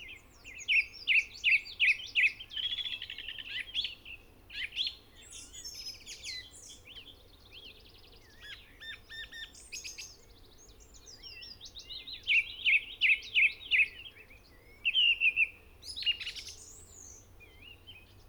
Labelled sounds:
Song Thrush (Turdus philomelos)
- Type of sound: song